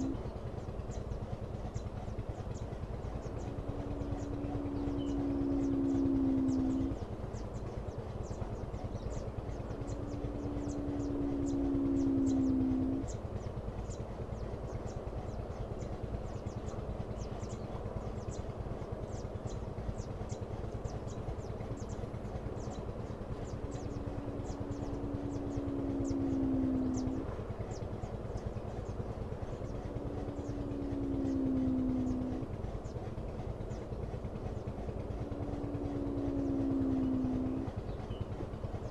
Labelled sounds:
Common Buttonquail (Turnix sylvaticus)
- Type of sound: song